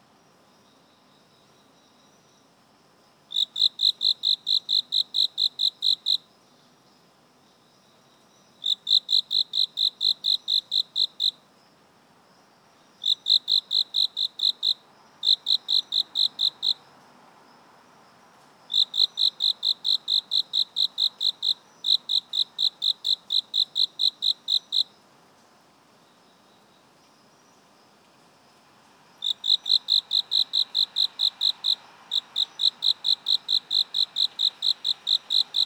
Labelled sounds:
Japanese burrowing cricket (Velarifictorus micado)
- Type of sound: calling song